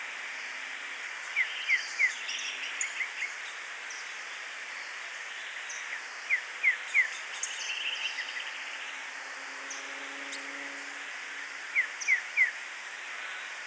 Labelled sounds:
Blue-grey Saltator (Saltator coerulescens)
- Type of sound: subsong
- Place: Assunción, Departamento Central, Paraguay
- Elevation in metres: 95
- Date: 1995-08-09 9:30
- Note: DCB 090-1